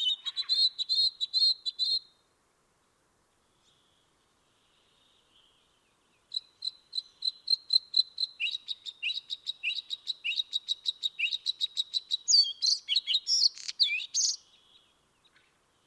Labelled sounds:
Bluethroat (Luscinia svecica)
- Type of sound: song